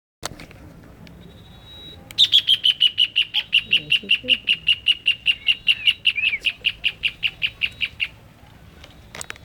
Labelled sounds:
Pale-legged Hornero (Furnarius leucopus)
- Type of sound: song
- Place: riacho do olho dágua mago-Pão de Açúcar-Alagoas-Brasil, Brazil
- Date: 2012-03-10 13:18
- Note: Gravado no riacho do olho dágua mago(terreno do finado Dr. Átila .Pão de Açúcar-Alagoas-Brasil